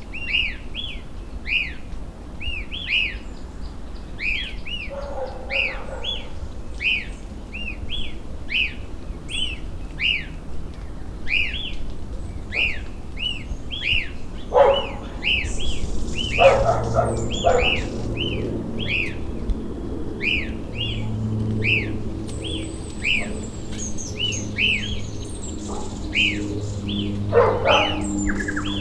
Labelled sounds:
White-crested Elaenia (Elaenia albiceps)
- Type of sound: song